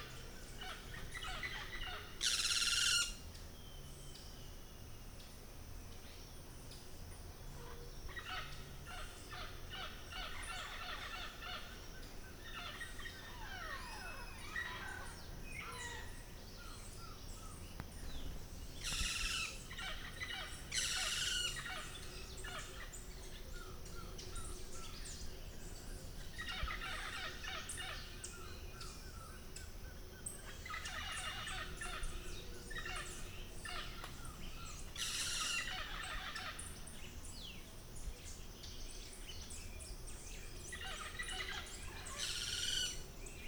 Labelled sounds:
Boat-billed Flycatcher (Megarynchus pitangua)
- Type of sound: song